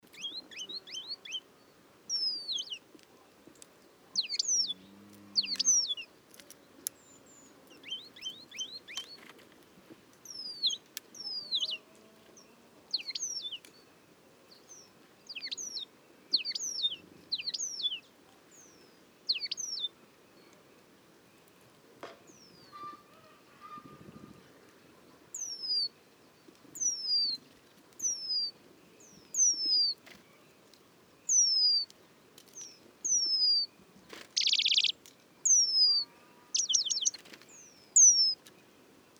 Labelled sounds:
White-crowned Penduline Tit (Remiz coronatus)
- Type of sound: call, song
- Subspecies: coronatus
- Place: Kocsu, Kazakhstan
- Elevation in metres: 228
- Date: 2011-04-06 15:51